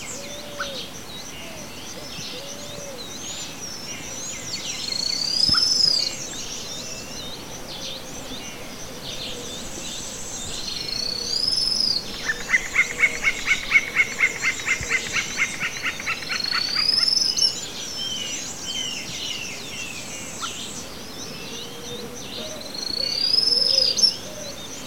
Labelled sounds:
Plain Inezia (Inezia inornata)
- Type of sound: song